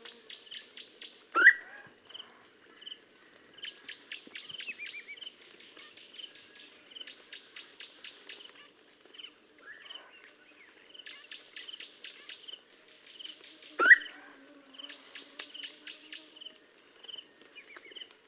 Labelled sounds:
African Pitta (Pitta angolensis)
- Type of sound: song